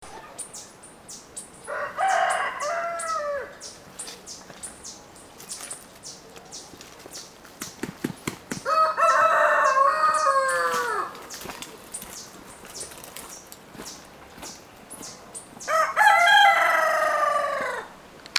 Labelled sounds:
Shining Honeycreeper (Cyanerpes lucidus)
- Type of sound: call
- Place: Montaña de Agalta, Sector El Murmullo-Las Delicias, Departamento de Olancho, Honduras
- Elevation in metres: 1600
- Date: 2018-02-25 10:00